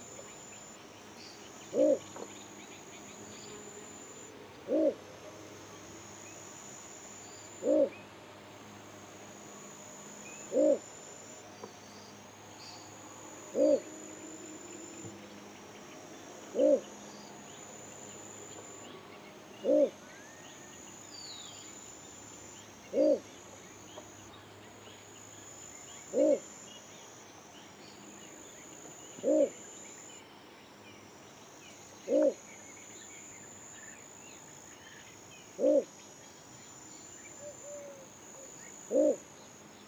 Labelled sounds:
Little Bittern (Ixobrychus minutus)
- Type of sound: song